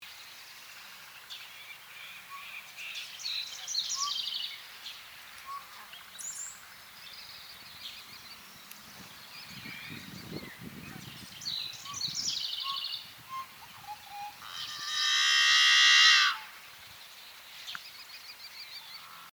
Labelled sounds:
Yellow-headed Blackbird (Xanthocephalus xanthocephalus)
- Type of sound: song
- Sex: male
- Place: Nixon, Washoe County, Nevada, United States
- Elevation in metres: 1200
- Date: 2019-06-03 09:00
- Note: About 30m away in a marsh